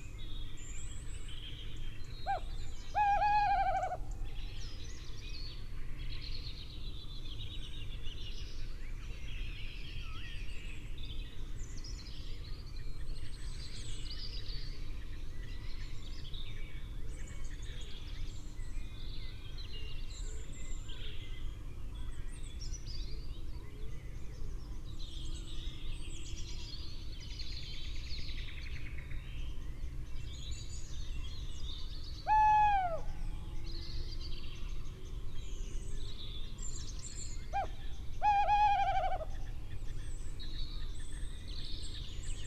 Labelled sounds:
Tawny Owl (Strix aluco)
- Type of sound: call